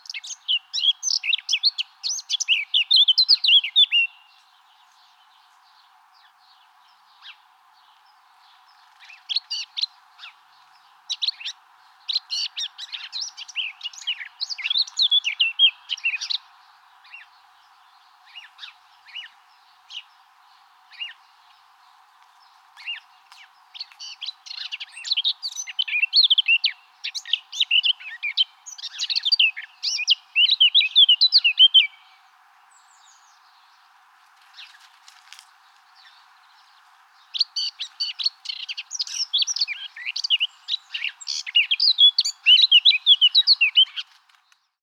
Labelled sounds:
Eurasian Blackcap (Sylvia atricapilla)
- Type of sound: song